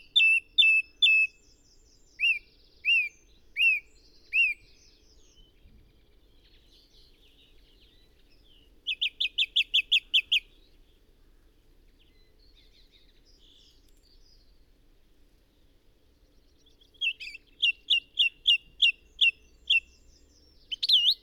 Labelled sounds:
Song Thrush (Turdus philomelos)
- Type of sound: song